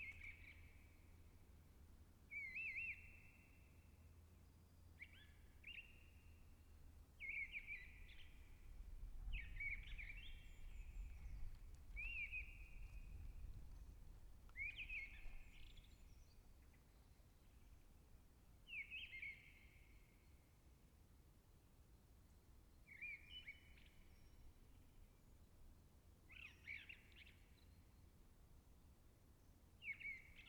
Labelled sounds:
Mistle Thrush (Turdus viscivorus)
- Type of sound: song